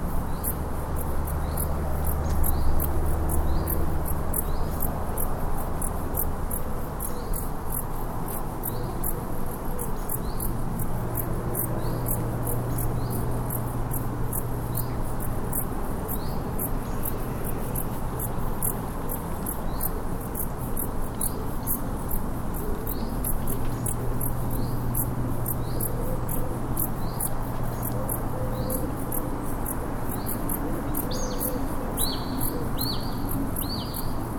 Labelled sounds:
Western Marsh Harrier (Circus aeruginosus)
- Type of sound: begging call